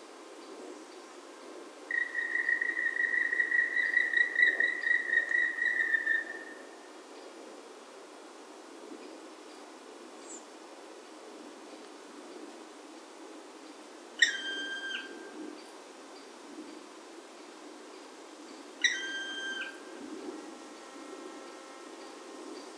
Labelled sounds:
Black Woodpecker (Dryocopus martius)